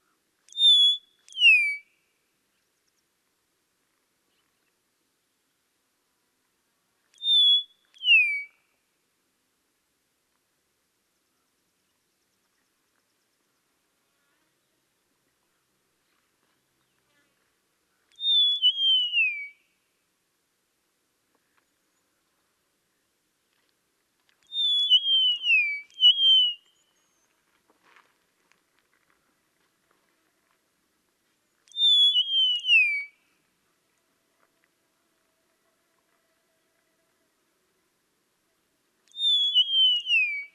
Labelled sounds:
Rosy-patched Bushshrike (Telophorus cruentus)
- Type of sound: song